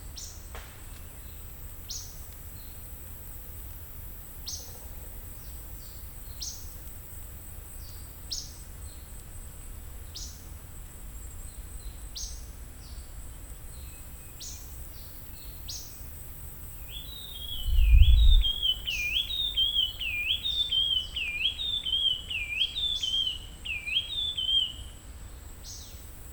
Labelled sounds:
Acadian Flycatcher (Empidonax virescens)
- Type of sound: call